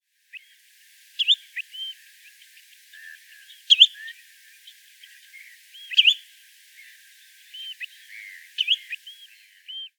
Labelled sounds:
Spotted Redshank (Tringa erythropus)
- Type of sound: flight call
- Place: Speicherkoog-Süd 2, Barlt, Dithmarschen, Schleswig-Holstein, Germany
- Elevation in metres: 0
- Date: 2013-07-04 21:43
- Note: Sound trapped at the shore of the wadden sea